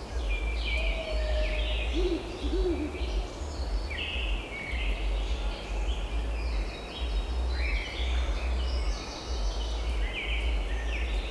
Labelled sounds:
Ural Owl (Strix uralensis)